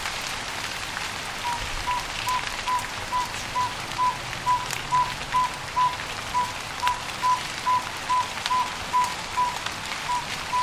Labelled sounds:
Unspotted Saw-whet Owl (Aegolius ridgwayi)
- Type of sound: call